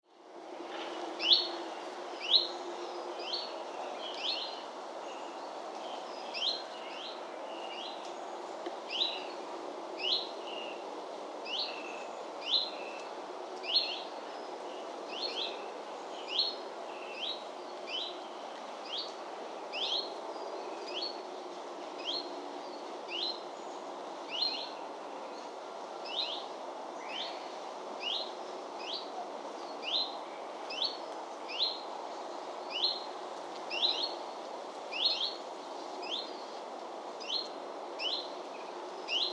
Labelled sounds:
Common Chiffchaff (Phylloscopus collybita)
- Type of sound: call
- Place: Touza das Aceñas, O Carreirón, Arousa, Pontevedra, Galicia, Spain
- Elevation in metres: 0
- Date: 2022-01-29 17:30